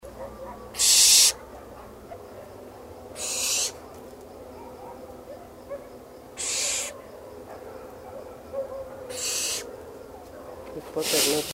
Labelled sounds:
Eastern Barn Owl (Tyto javanica)
- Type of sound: call
- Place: Saldi, Amreli, Gujarat, India
- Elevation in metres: 110
- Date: 2014-01-21 23:00